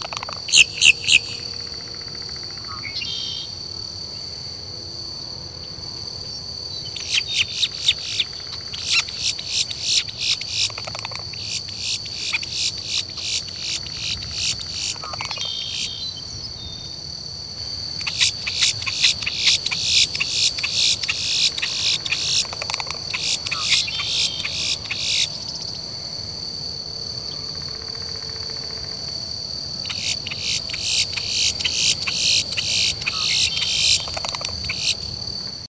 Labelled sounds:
Boat-tailed Grackle (Quiscalus major)
- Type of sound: song